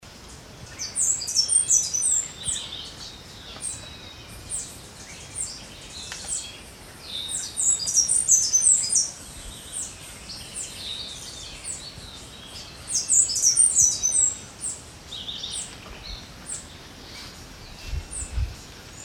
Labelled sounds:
Orange-billed Sparrow (Arremon aurantiirostris)
- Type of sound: song
- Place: Pichincha: Reserva Sacha Guatusa, Ecuador
- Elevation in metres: 940
- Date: 2021-04-25 08:04